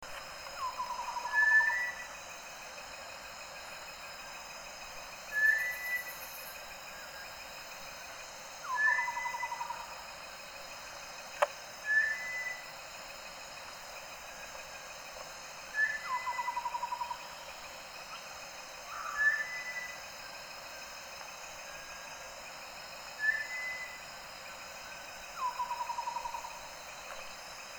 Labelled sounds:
Amazonian Antpitta (Hylopezus berlepschi)
- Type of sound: call
- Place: Purus River, Boca do Acre, State of Amazonas, Brazil
- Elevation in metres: 150
- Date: 2016-05-20 06:00
- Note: FCF01697 - Fonoteca Casa da Floresta